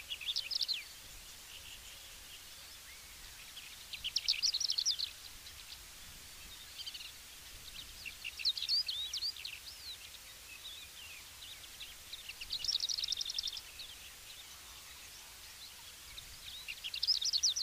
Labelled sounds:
Greater Short-toed Lark (Calandrella brachydactyla)
- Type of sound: song